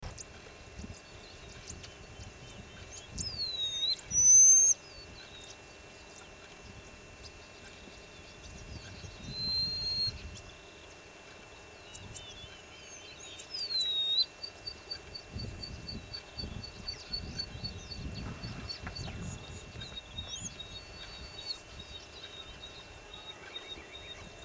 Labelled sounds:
Short-clawed Lark (Certhilauda chuana)
- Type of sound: call
- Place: Pietersburg (Polokwane) Game Preserve, Limpopo, South Africa
- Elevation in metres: 1300
- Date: 2007-01-05 07:30
- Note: Calling from the top of a tree